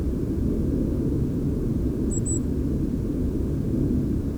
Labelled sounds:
Golden-crowned Kinglet (Regulus satrapa)
- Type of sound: nocturnal flight call
- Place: Township Of Cavan Monaghan (near Millbrook), Peterborough County, Ontario, Canada
- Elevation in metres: 260
- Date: 2022-10-01 01:30